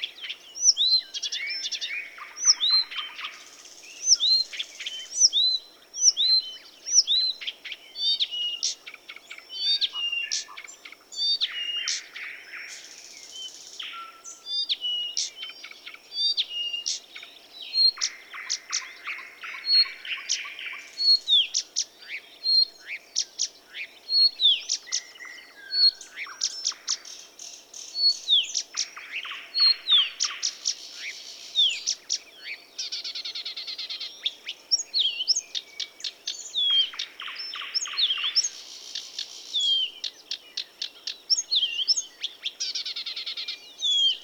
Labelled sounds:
Blyth's Reed Warbler (Acrocephalus dumetorum)